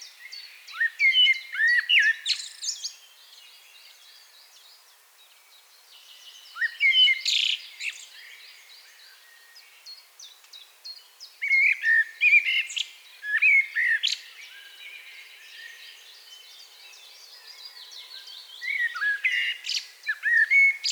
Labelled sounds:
Common Blackbird (Turdus merula)
- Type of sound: song